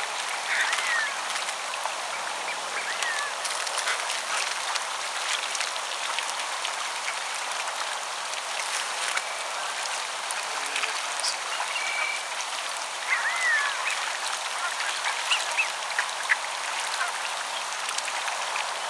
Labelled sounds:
Redhead (Aythya americana)
- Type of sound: call